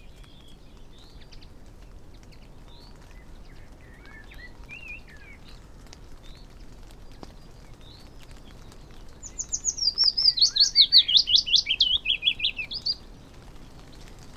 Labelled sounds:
Willow Warbler (Phylloscopus trochilus)
- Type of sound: song